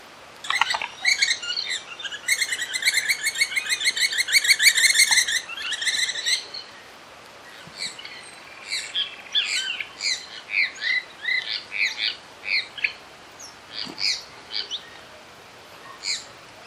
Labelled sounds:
Brown-crested Flycatcher (Myiarchus tyrannulus)
- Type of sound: song
- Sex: female, male
- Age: adult
- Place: Reserva do Setor Sítio de Recreio Caraíbas-Goiânia, Goiás, Brazil
- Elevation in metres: 750
- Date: 2020-08-21 16:08